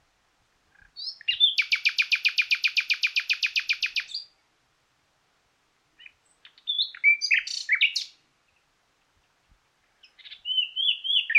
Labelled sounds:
Common Nightingale (Luscinia megarhynchos)
- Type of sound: song
- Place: Mainz-Bingen (near Nierstein), Darmstadt, Rhineland-Palatinate, Germany
- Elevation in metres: 160
- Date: 2023-05-23 00:30